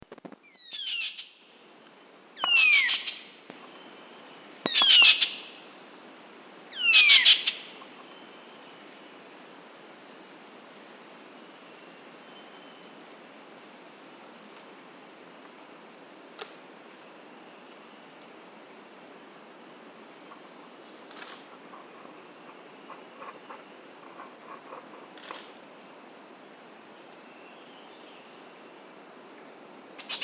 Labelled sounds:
Black-bellied Cuckooshrike (Edolisoma montanum)
- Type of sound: flight call, song
- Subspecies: bicinia
- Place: Arfak Mountains, near Mokwan Village, West Papua, Indonesia
- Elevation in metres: 1400
- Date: 2013-08-09 06:53
- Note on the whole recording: Vocalisations in response to playback, in flight in the middle of the track. A pair present and both calling